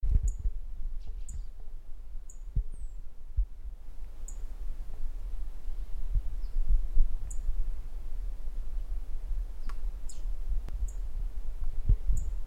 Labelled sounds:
Rustic Bunting (Emberiza rustica)
- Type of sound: alarm call, call
- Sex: male
- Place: Gällerån, Östersund, Jämtlands län, Sweden
- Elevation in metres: 300
- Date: 2017-05-25 08:30